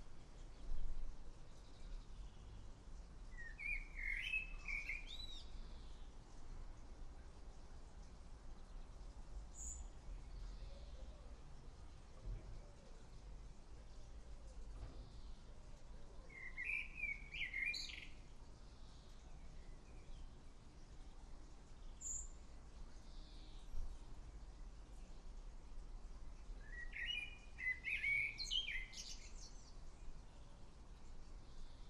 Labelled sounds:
Common Blackbird (Turdus merula)
- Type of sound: song